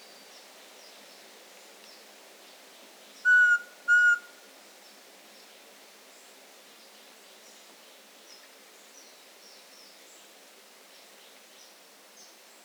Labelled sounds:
East Brazilian Pygmy Owl (Glaucidium minutissimum)
- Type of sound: song